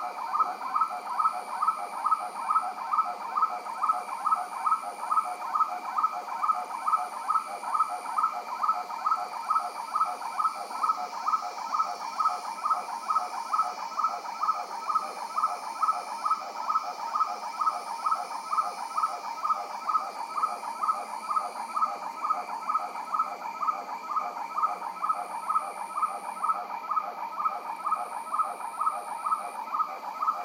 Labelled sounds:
Spot-winged Wood Quail (Odontophorus capueira)
- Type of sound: song